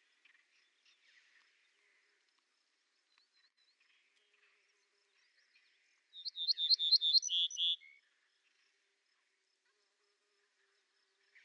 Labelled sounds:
Ortolan Bunting (Emberiza hortulana)
- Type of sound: song